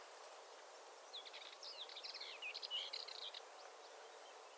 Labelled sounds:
Dartford Warbler (Curruca undata)
- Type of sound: song
- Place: Ouessant, Créac'h Meur, France
- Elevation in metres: 20
- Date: 2023-05-21 08:30